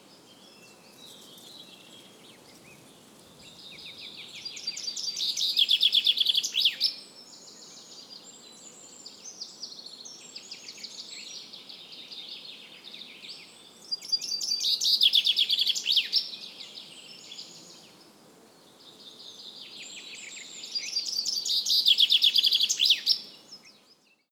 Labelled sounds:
Common Chaffinch (Fringilla coelebs)
- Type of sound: song